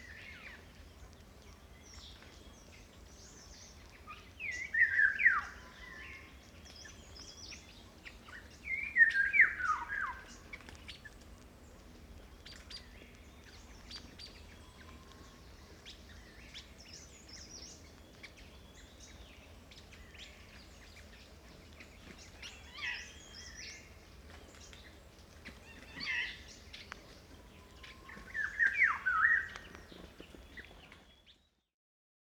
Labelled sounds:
Maroon Oriole (Oriolus traillii)